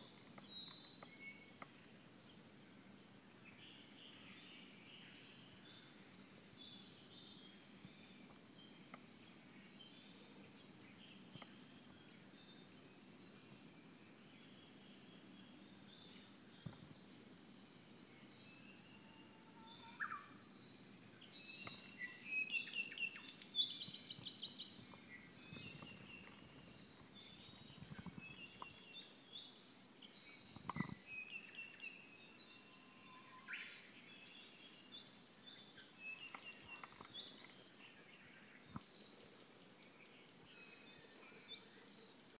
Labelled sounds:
Apapane (Himatione sanguinea)
- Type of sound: call